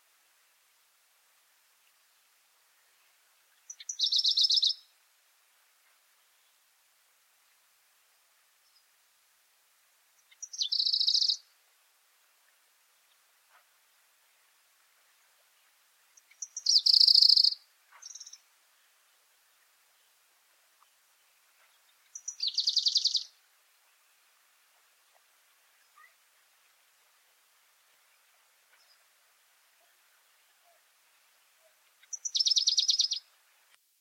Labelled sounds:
Yellow-streaked Warbler (Phylloscopus armandii)
- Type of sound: song